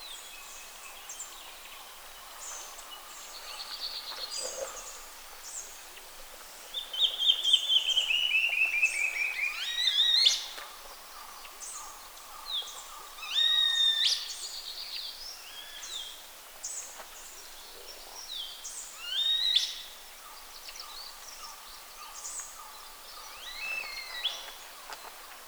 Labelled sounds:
Strong-billed Woodcreeper (Xiphocolaptes promeropirhynchus)